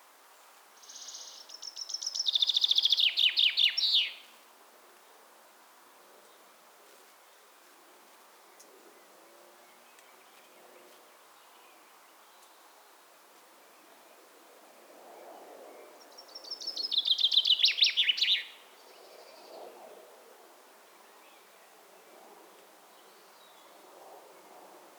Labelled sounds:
Common Chaffinch (Fringilla coelebs)
- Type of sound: song